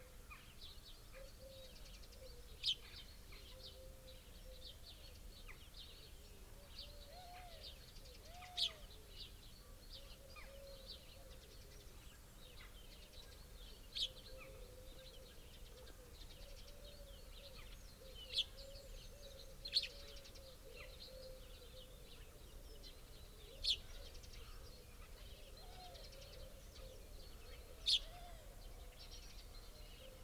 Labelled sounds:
Eurasian Tree Sparrow (Passer montanus)
- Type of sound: call
- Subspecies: montanus
- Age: adult
- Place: Ryedale District, (near Helperthorpe), North Yorkshire, England, United Kingdom
- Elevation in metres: 80
- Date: 2021-01-31 07:44
- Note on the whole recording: Tree sparrow call ... dpa 4060s to twigs to Zoom H5 ... not edited ... background noise